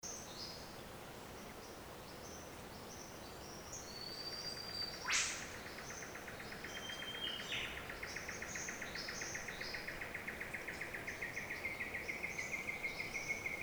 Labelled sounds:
Lewin's Honeyeater (Meliphaga lewinii)
- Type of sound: call
- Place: Royal National Park, New South Wales, Australia
- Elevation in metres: 50
- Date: 2012-11-14 14:30
- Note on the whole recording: Long continuous call lasting around 30 seconds